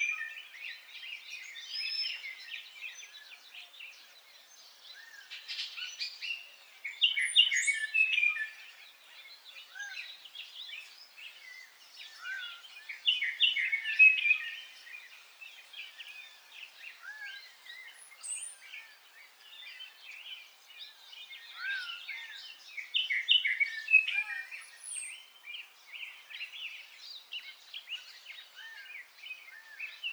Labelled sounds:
Scott's Oriole (Icterus parisorum)
- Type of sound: song